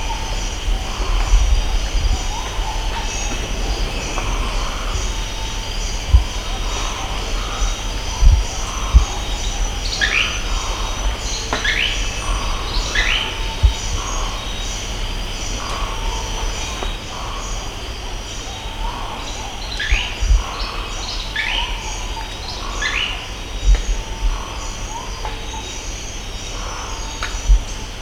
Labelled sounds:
Blue-crowned Manakin (Lepidothrix coronata)
- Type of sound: call